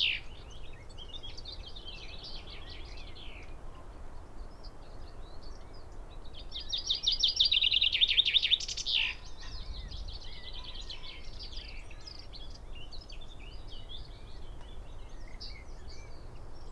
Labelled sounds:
Common Chaffinch (Fringilla coelebs)
- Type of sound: song